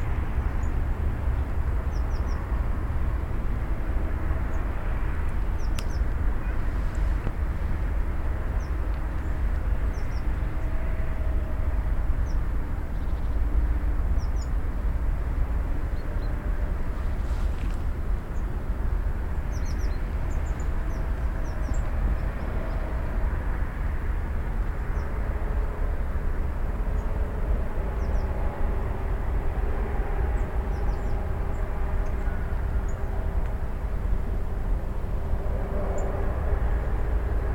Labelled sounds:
Common Firecrest (Regulus ignicapilla)
- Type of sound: call